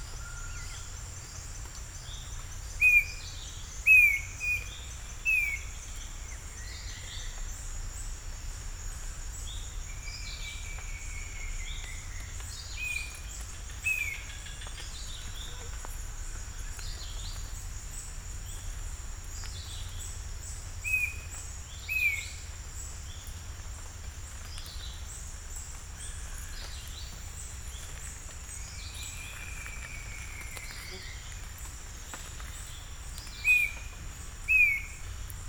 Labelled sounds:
Chestnut-backed Antbird (Poliocrania exsul)